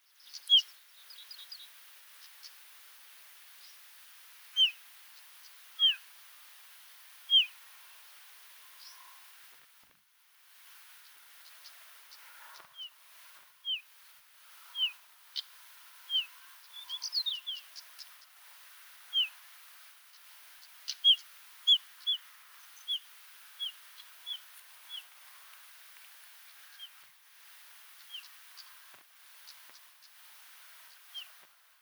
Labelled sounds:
Pied Bush Chat (Saxicola caprata)
- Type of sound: call, song
- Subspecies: burmanicus
- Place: That Luang Tai, Vientiane Prefecture, Laos
- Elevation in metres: 170
- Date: 2020-04-10 08:00